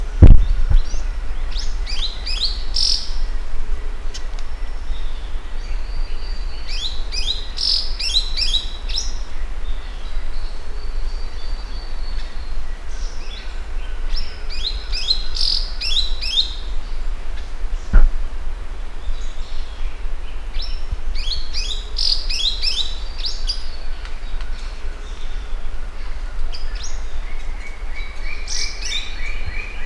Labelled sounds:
Yellow-green Grosbeak (Caryothraustes canadensis)
- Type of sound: song
- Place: Macarani, Bahia, Brazil
- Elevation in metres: 320
- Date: 2016-10-01 12:30